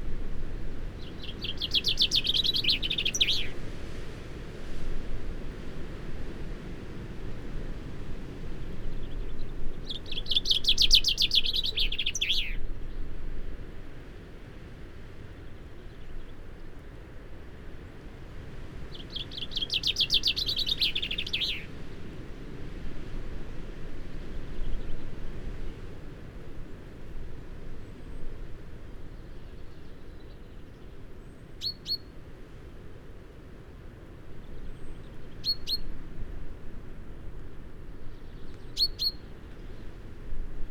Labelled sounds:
Common Chaffinch (Fringilla coelebs)